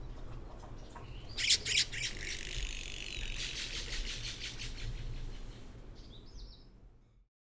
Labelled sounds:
Woodhouse's Scrub Jay (Aphelocoma woodhouseii)
- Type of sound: flight call
- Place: Tlalpan (near Ciudad de México), Ciudad de México, Mexico
- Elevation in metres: 2500
- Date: 2016-09-08 09:30